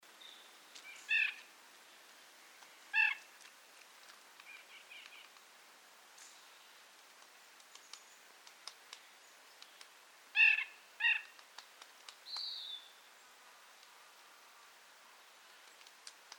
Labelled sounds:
White-breasted Nuthatch (Sitta carolinensis)
- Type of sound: call
- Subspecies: aculeata
- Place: Chimney Creek, Tulare, California, United States
- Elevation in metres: 1700
- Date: 2000-07-07 08:20
- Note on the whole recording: intervals shortened at gaps